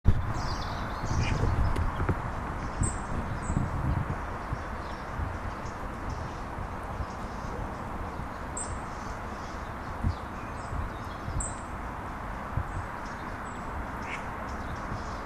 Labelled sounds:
Eurasian Magpie (Pica pica)
- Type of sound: call
- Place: parque del alamillo, sevilla, andalucía, Spain
- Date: 2014-11-10
- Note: Urban park with natural vegetation and a lake. Un gran parque periurbano con vegetación autóptona y dos lagos